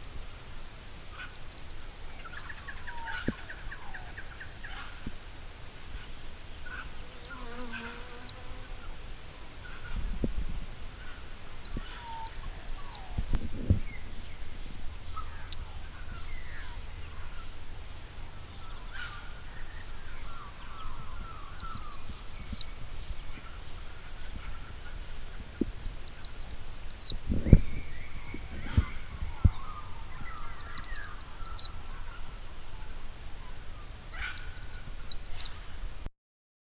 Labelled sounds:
Scarlet Robin (Petroica boodang)